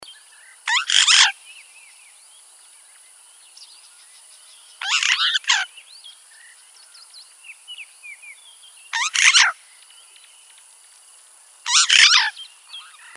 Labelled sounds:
Burchell's Starling (Lamprotornis australis)
- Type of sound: song
- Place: Bela-Bela Local Municipality (near Kgomo-Kgomo), Bosveld, Limpopo, South Africa
- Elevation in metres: 1000
- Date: 2020-12-12 08:00